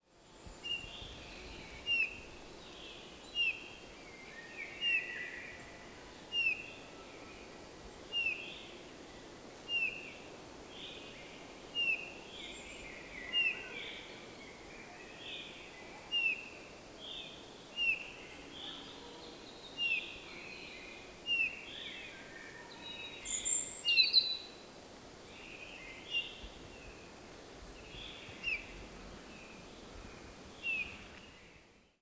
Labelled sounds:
Eurasian Bullfinch (Pyrrhula pyrrhula)
- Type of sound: call
- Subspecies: europaea
- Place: Les Bessons, Lozère, Languedoc-Roussillon Midi-Pyrénées, France
- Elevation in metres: 1200
- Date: 2016-06-05 16:00